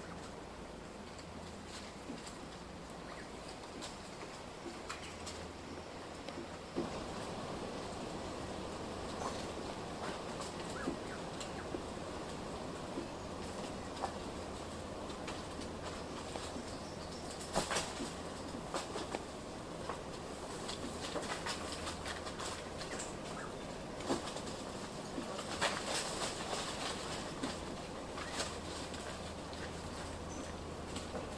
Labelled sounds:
Southern Cassowary (Casuarius casuarius)
- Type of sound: Brush-turkeys scraping and scratching